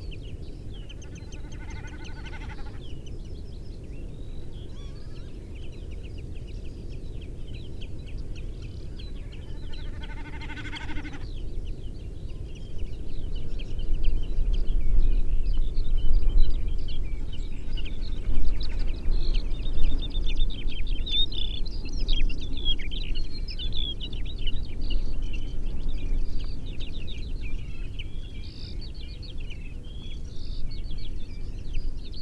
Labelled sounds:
Common Snipe (Gallinago gallinago)